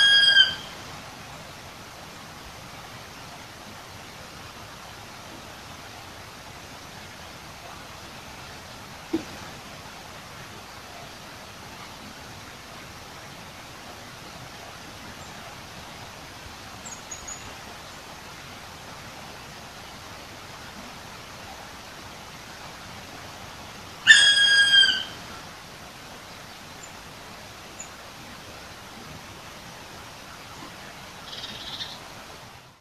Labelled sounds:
Black Woodpecker (Dryocopus martius)
- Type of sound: call